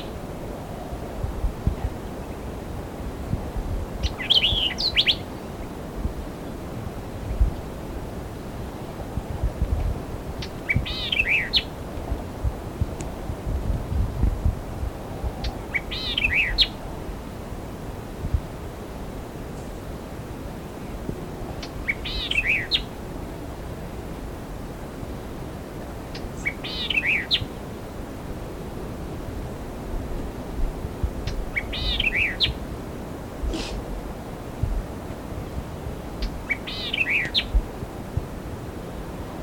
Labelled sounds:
White-eyed Vireo (Vireo griseus)
- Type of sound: song